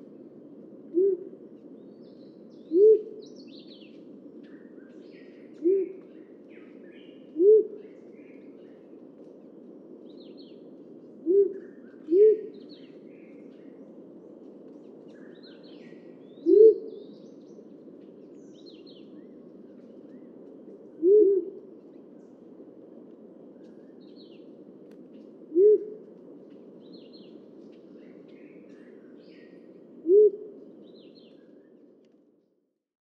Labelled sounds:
Whooping Motmot (Momotus subrufescens)
- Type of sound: song